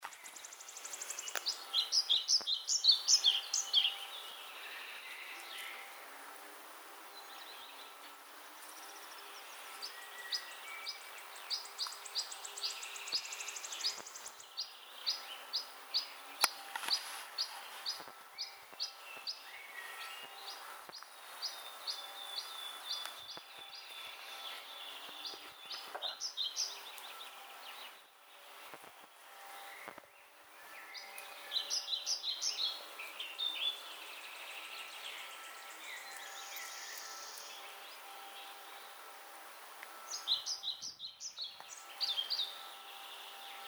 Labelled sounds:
European Pied Flycatcher (Ficedula hypoleuca)
- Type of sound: call, song
- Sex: male
- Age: adult
- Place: Poznań, Poznań County, Greater Poland Voivodeship, Poland
- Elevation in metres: 90
- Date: 2022-05-01 12:00